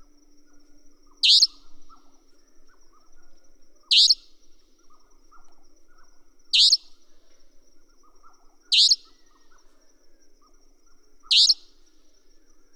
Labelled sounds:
Savanna Nightjar (Caprimulgus affinis)
- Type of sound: flight call